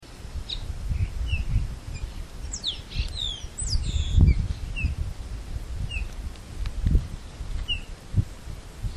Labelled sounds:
Greyish Baywing (Agelaioides badius)
- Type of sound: song
- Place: Banhado do Maçarico region, Rio Grande, Rio Grande do Sul, Brazil
- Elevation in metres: 8
- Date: 2011-10-06 12:00
- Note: After playback; small group in tiny eucalyptus grove in grassland-wetland mosaic